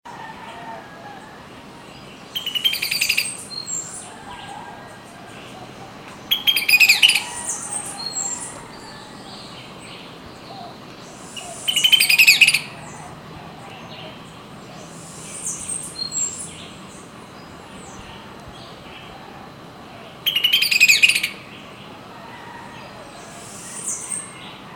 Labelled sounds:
Loggerhead Kingbird (Tyrannus caudifasciatus)
- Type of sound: dawn song
- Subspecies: taylori
- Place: Hacienda Juanita's, W of Maricao, Puerto Rico
- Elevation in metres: 500
- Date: 2010-04-08 06:24
- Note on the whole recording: Natural dawn song. Edge beside hillside coffee plantation. Perched about 12-15m up in Cecropia